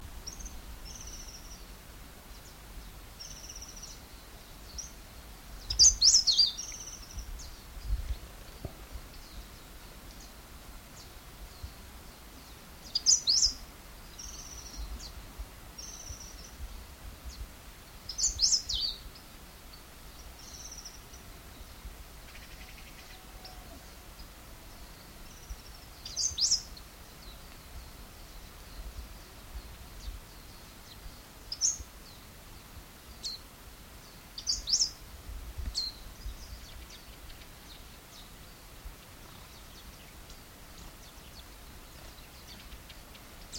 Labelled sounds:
Timor Leaf Warbler (Phylloscopus presbytes)
- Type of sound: song
- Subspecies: presbytes
- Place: Timor Barat, Gunung Mutis, Indonesia
- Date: 1999-04-24
- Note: Previously published on AVoCet as AV5426. Certainty: 100%. ID determined by: not specifically indicated; recordist normally sees birds recorded and indicates if any question; matches knowns. GPS: GoogleEarth